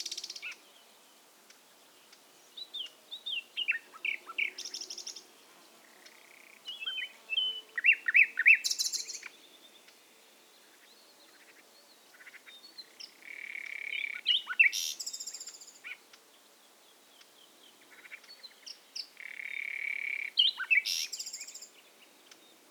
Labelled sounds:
Common Nightingale (Luscinia megarhynchos)
- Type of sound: song